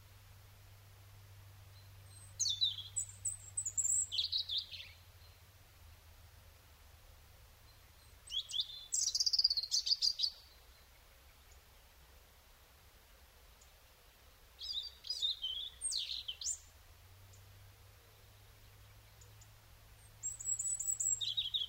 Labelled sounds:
European Robin (Erithacus rubecula)
- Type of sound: song